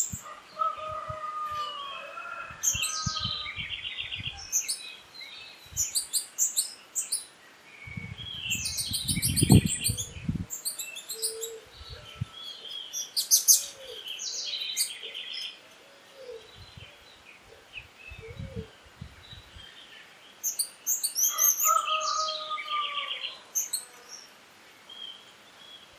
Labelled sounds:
Crowned Slaty Flycatcher (Griseotyrannus aurantioatrocristatus)
- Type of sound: song